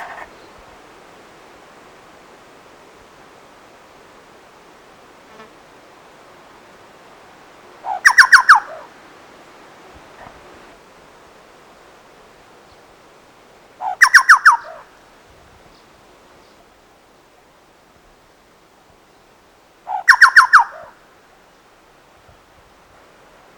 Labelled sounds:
Chucao Tapaculo (Scelorchilus rubecula)
- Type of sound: song
- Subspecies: rubecula
- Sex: male
- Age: adult
- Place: PN Conguillio-Laguna Captren, IX Region, Chile
- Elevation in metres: 1300
- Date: 2014-01-30 12:00